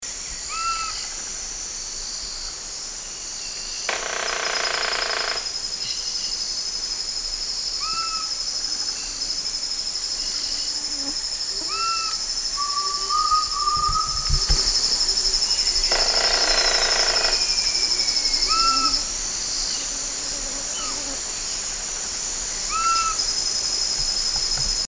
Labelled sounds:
Rufous-headed Woodpecker (Celeus spectabilis)
- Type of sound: call, drumming
- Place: Extrema, Peru
- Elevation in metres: 260
- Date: 2019-08-19 09:13